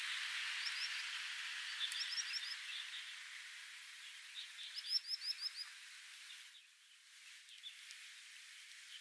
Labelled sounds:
Common Sandpiper (Actitis hypoleucos)
- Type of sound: flight call
- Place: Akamine Station (near Tomigusuku), Okinawa, Japan
- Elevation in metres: 0
- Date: 2014-09-02 09:00
- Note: call given from migrating bird flying high over head in a flock of seven individuals